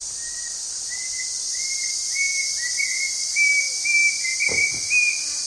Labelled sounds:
Brush Cuckoo (Cacomantis variolosus)
- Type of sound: song
- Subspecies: infaustus
- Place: Weda, Central Halmahera, North Maluku, Indonesia
- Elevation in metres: 200
- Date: 2013-09-15 09:00